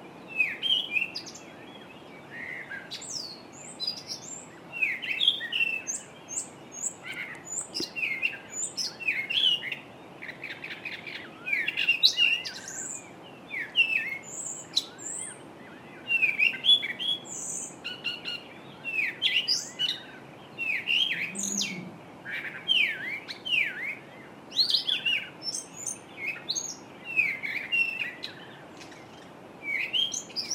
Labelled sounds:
Cape Robin-Chat (Cossypha caffra)